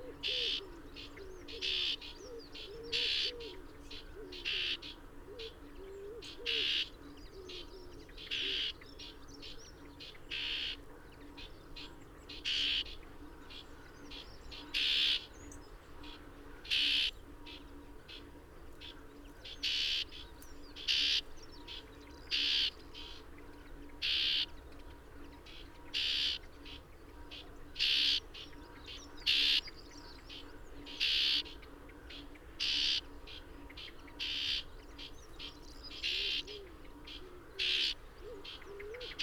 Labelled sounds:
Common Whitethroat (Curruca communis)
- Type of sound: call